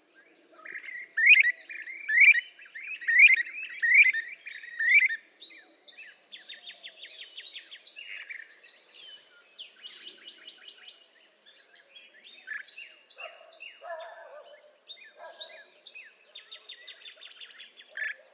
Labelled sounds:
Brown-crested Flycatcher (Myiarchus tyrannulus)
- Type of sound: call